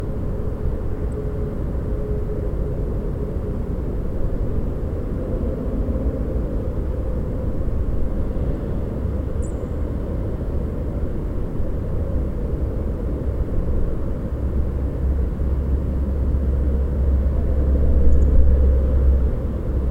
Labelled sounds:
Song Thrush (Turdus philomelos)
- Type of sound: nocturnal flight call
- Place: Wolfenbüttel, Niedersachsen, Germany
- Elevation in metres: 90
- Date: 2021-09-23 05:42